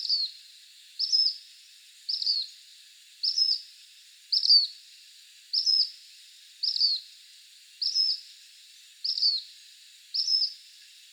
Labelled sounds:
Black Phoebe (Sayornis nigricans)
- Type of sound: dawn song